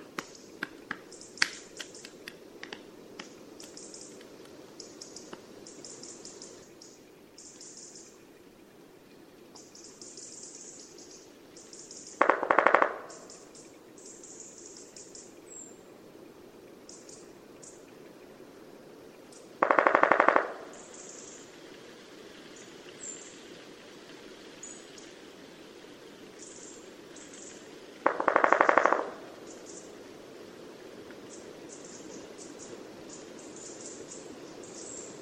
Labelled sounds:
Eurasian Three-toed Woodpecker (Picoides tridactylus)
- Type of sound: drumming